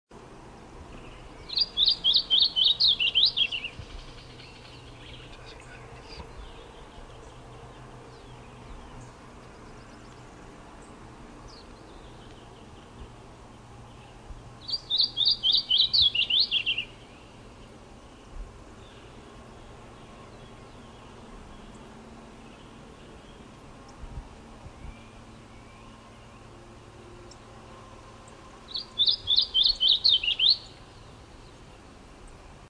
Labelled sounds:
Southern Yellowthroat (Geothlypis velata)
- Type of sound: song
- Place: San Pedro, Misiónes, Argentina
- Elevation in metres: 600
- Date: 1984-10-16 10:00